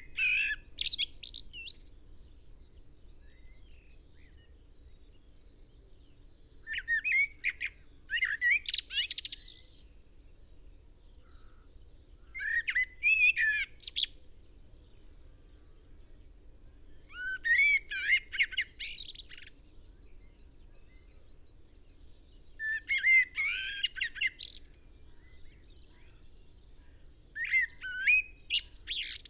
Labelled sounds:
Common Blackbird (Turdus merula)
- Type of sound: song